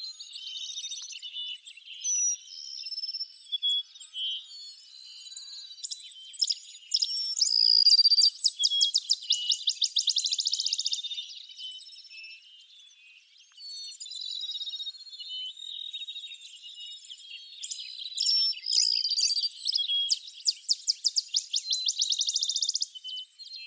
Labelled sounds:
Botteri's Sparrow (Peucaea botterii)
- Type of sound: dawn song